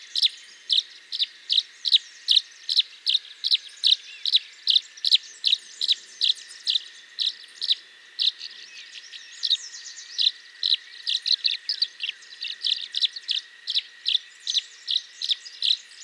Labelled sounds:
Tree Swallow (Tachycineta bicolor)
- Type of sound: call